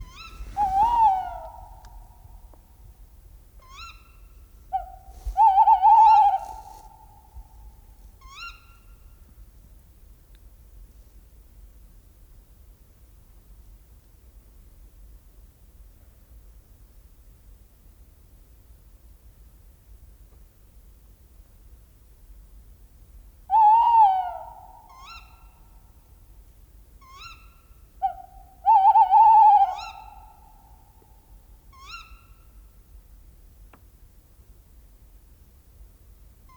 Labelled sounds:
Tawny Owl (Strix aluco)
- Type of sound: call, song
- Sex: female, male
- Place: Und, Sopron–Fertődi, Gyõr-Moson-Sopron, Hungary
- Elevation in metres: 220
- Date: 2015-03-09 01:30